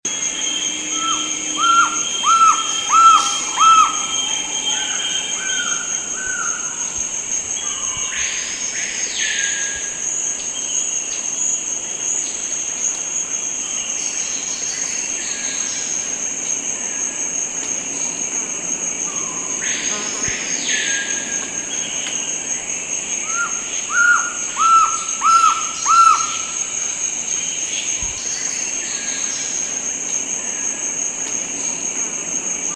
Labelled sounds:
Black-throated Trogon (Trogon rufus)
- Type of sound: song
- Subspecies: rufus
- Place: Guyana Trail, Bolívar, Venezuela
- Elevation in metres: 170
- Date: 2009-03-25